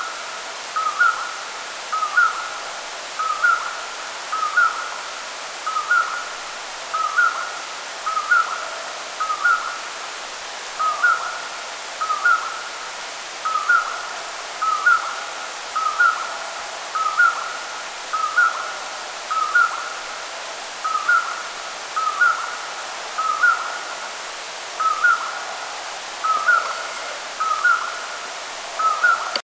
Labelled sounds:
Common Poorwill (Phalaenoptilus nuttallii)
- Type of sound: call